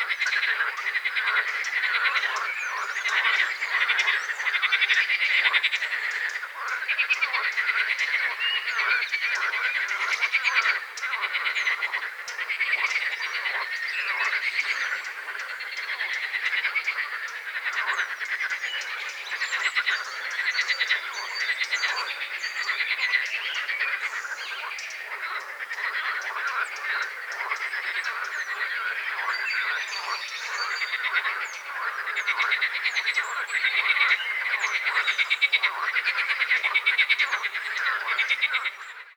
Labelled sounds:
Eurasian Penduline Tit (Remiz pendulinus)
- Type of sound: call